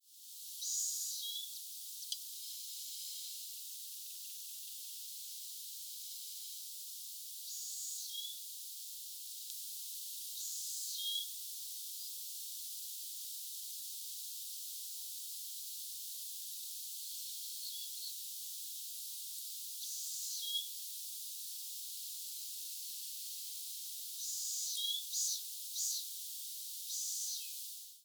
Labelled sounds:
Mourning Sierra Finch (Rhopospina fruticeti)
- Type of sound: call
- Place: Putre, Chile
- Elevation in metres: 3500
- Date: 2019-08-01 18:30